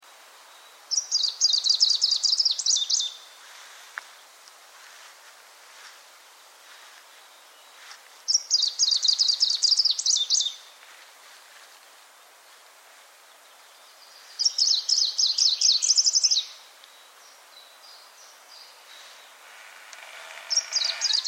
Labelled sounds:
Greenish Warbler (Phylloscopus trochiloides)
- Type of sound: song
- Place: Örskär, Uppland, Sweden
- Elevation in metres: 0
- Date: 2012-06-16 09:30
- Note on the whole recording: Other bird than XC112486